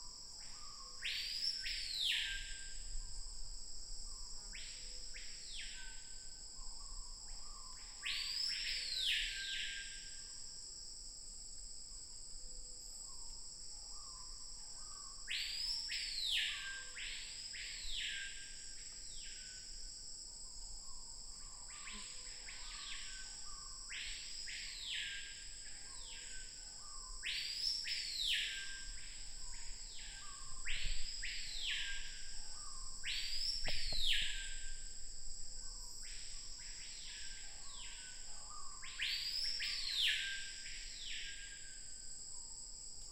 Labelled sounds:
Screaming Piha (Lipaugus vociferans)
- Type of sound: song